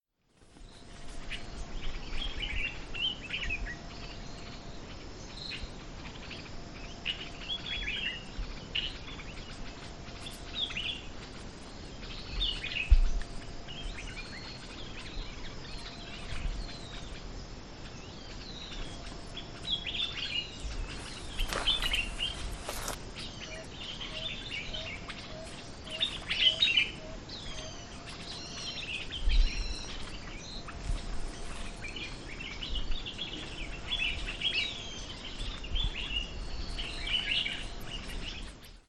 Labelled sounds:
Dark-capped Bulbul (Pycnonotus tricolor)
- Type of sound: call, song
- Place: Lake Nzilu south shore approach, Congo (Democratic Republic)
- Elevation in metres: 1300
- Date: 2018-01-27 09:30
- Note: A group of birds singing and chattering. Miombo-type scrubland. Birds on ground and perched about 5 feet above ground